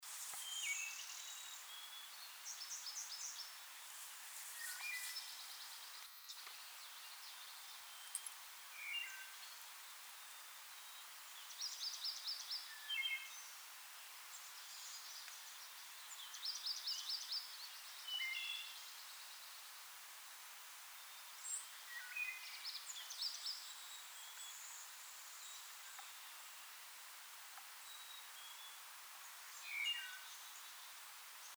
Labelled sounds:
Wood Thrush (Hylocichla mustelina)
- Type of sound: song
- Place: Bald Mountain Park, North RA, Oakland County, MI, United States
- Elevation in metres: 280
- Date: 2016-07-03 08:30